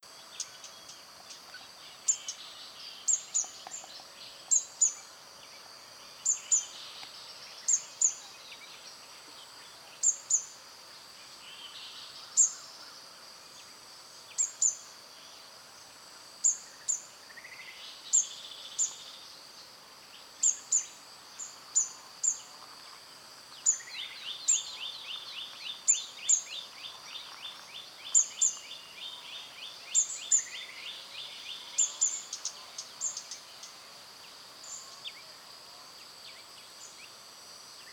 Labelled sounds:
Scarlet-backed Flowerpecker (Dicaeum cruentatum)
- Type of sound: call
- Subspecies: cruentatum
- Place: Tambon Bang Kacha, Amphoe Mueang Chanthaburi, Chang Wat Chanthaburi, Thailand
- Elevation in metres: 0
- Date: 2019-08-18 09:45